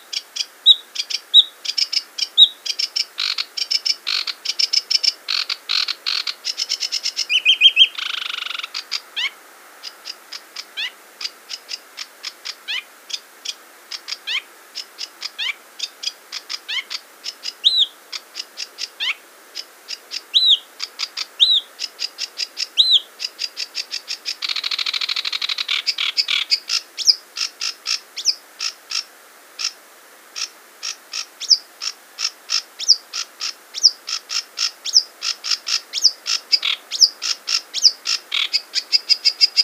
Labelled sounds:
Marsh Warbler (Acrocephalus palustris)
- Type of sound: song